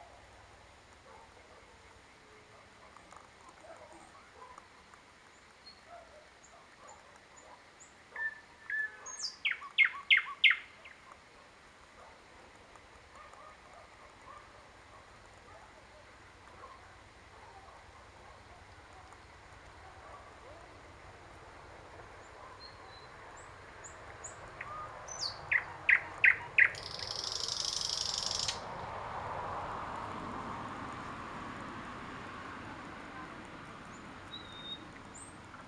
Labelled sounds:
Thrush Nightingale (Luscinia luscinia)
- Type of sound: song